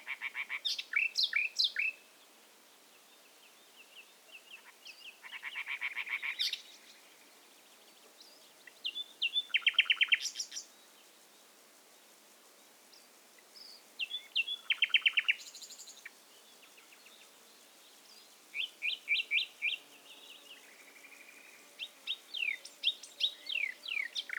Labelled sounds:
Common Nightingale (Luscinia megarhynchos)
- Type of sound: song